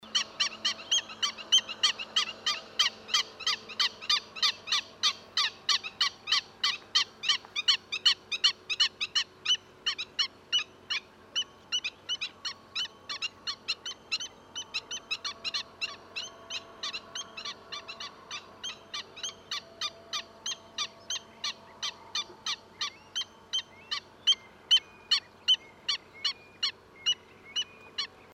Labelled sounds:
Black-winged Stilt (Himantopus himantopus)
- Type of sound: alarm call, flight call
- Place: Llacunes de Montral, Spain
- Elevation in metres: 240
- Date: 2017-08-03 09:00
- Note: Two adults flying in circles around the recordist